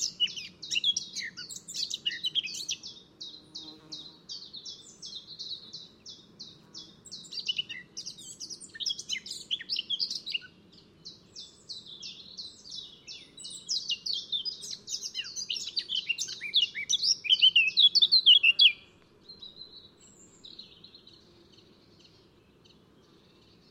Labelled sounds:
Eurasian Blackcap (Sylvia atricapilla)
- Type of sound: song